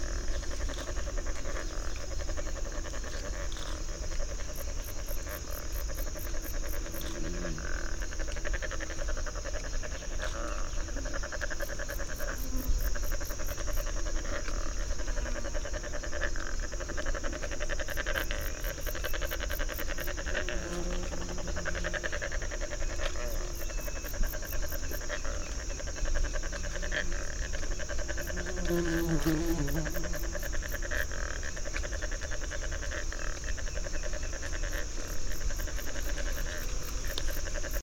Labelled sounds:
Lesser Adjutant (Leptoptilos javanicus)
- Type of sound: call